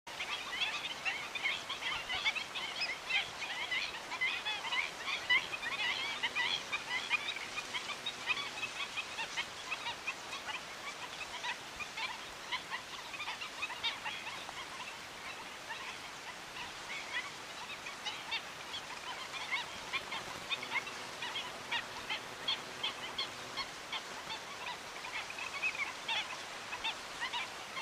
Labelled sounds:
Black-winged Stilt (Himantopus himantopus)
- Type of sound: call
- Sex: female, male
- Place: brazo del este, sevilla, andalucía, Spain
- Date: 2015-05-12
- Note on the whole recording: Cortejo de varias parejas. El lugar consiste en una serie de plantaciones de arroz, canales de irrigación para éstas cubiertos de vegetación, praderas de almajo y eriales. En aquel momento los canales de riego aún no tenían agua porque no se había plantado aún el arroz, y a causa de la escasez de lluvias primaverales a penas había unos charcones de agua